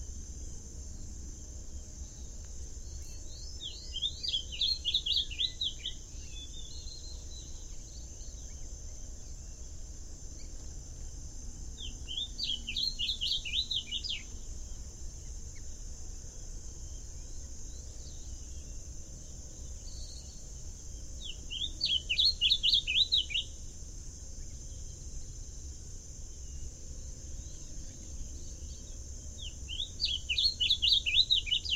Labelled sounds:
Grey-crowned Yellowthroat (Geothlypis poliocephala)
- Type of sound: song